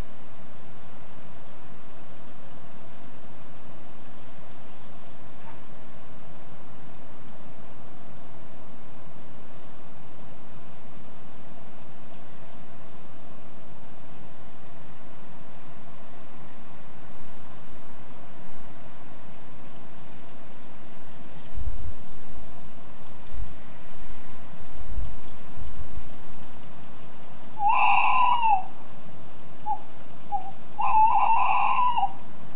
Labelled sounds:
Tawny Owl (Strix aluco)